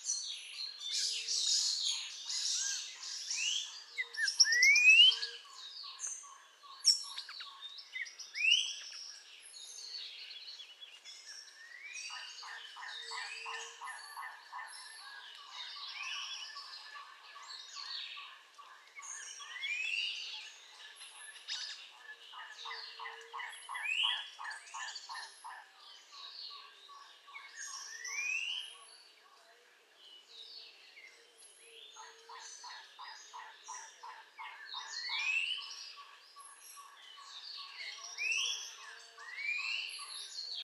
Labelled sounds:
Cinnamon-bellied Saltator (Saltator grandis)